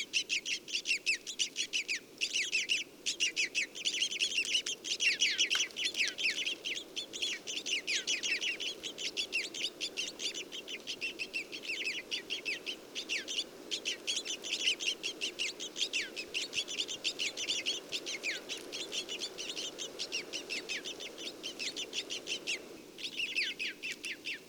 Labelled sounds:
Parrot Crossbill (Loxia pytyopsittacus)
- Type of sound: call